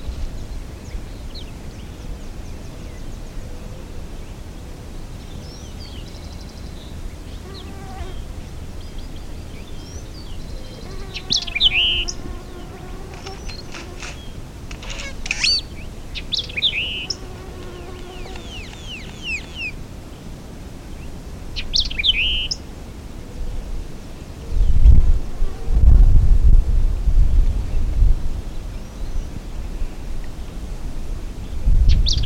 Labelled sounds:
White-eyed Vireo (Vireo griseus)
- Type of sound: song